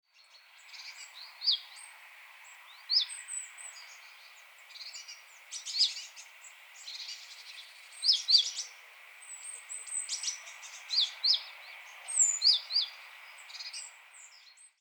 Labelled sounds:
Great Tit (Parus major)
- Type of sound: call, imitation, mimicry of c. chiffchaff
- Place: Mława (near Mlawa), Mława County, Masovian Voivodeship, Poland
- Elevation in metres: 140
- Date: 2014-02-01 14:30